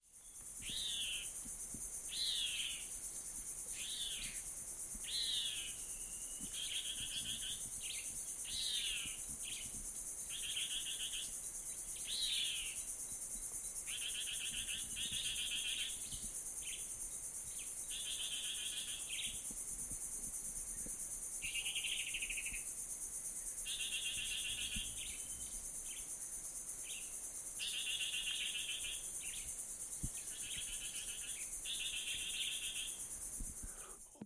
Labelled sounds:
Mangrove Vireo (Vireo pallens)
- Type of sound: call
- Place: Tikal National Park, old airstrip, Peten, Guatemala
- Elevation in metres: 240
- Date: 2018-08-01 11:00
- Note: Calling and seen from small mixed flock above trail